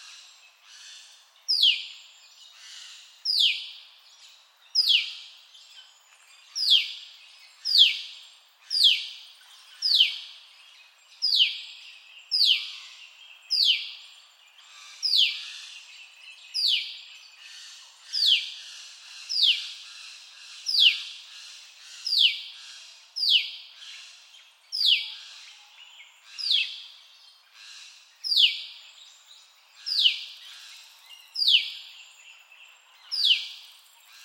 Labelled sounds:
Blackish Cuckooshrike (Edolisoma coerulescens)
- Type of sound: call